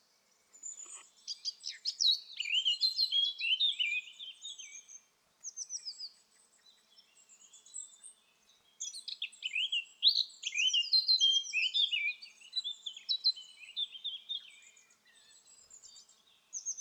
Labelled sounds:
Eurasian Blackcap (Sylvia atricapilla)
- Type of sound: song
- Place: Vistabella, Zaragoza, Aragón, Spain
- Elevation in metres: 750
- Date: 2018-05-20 10:30
- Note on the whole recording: Mimicry of a Great tit